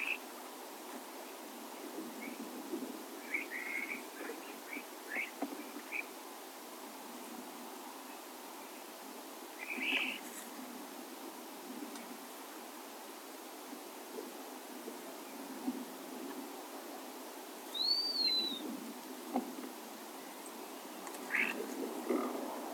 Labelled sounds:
Common Starling (Sturnus vulgaris)